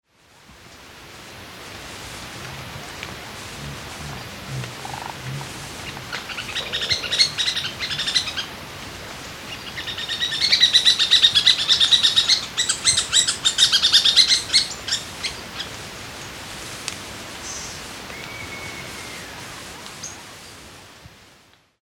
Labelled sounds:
Scarlet-backed Woodpecker (Veniliornis callonotus)
- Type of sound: chatter
- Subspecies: major
- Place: El Oro: Carcabon, Arenillas Ecological Reserve, Ecuador
- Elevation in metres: 20
- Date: 2002-08-03 10:40